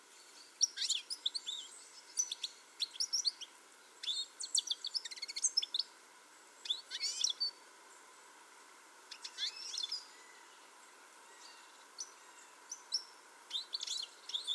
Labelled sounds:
European Goldfinch (Carduelis carduelis)
- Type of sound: call, song
- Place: Raizeux, Yvelines, Île-de-France, France
- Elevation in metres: 130
- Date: 2021-02-13 13:00